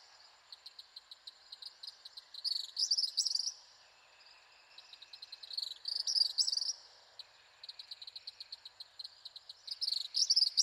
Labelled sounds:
Tropical Kingbird (Tyrannus melancholicus)
- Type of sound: song